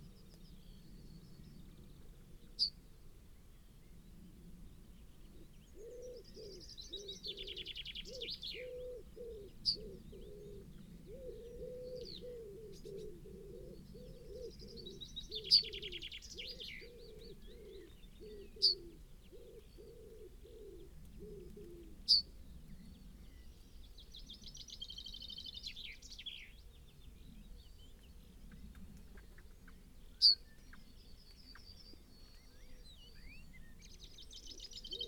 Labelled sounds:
Yellowhammer (Emberiza citrinella)